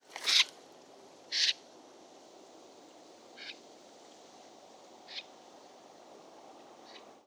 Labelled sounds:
Common Snipe (Gallinago gallinago)
- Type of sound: flight call
- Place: Vitskärsudden, Västerbottens län, Sweden
- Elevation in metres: 0
- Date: 2019-09-18 09:00